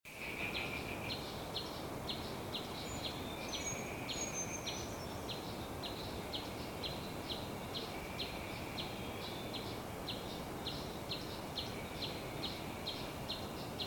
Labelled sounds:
Common Bush Tanager (Chlorospingus flavopectus)
- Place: Vereda Carrizal, Sisavita, Colombia
- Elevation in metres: 2150
- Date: 2002-03-03